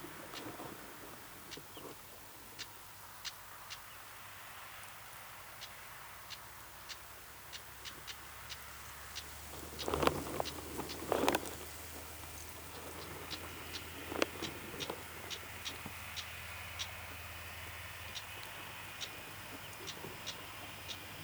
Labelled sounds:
Booted Warbler (Iduna caligata)